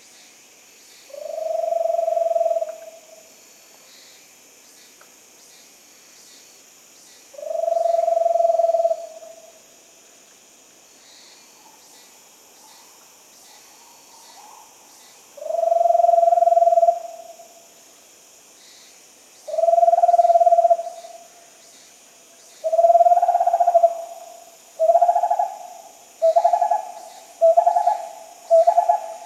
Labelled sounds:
Golden-whiskered Barbet (Psilopogon chrysopogon)